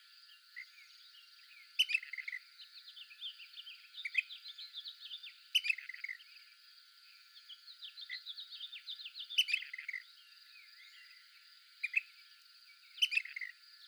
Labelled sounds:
Ash-throated Flycatcher (Myiarchus cinerascens)
- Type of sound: dawn song